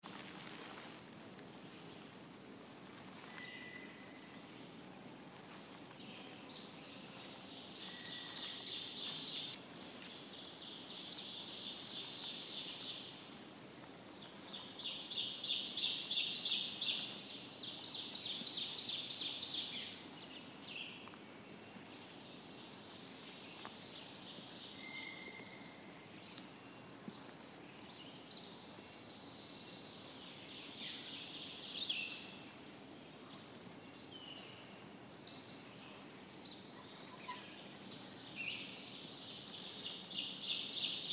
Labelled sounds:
Ovenbird (Seiurus aurocapilla)
- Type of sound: song
- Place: Hector (near Burdett), Schuyler County, New York, United States
- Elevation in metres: 500
- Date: 2020-05-22 12:00